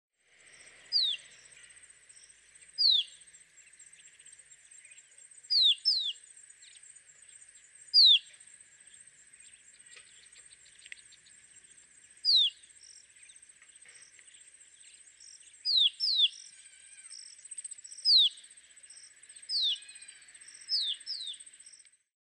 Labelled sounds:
Mocking Cliff Chat (Thamnolaea cinnamomeiventris)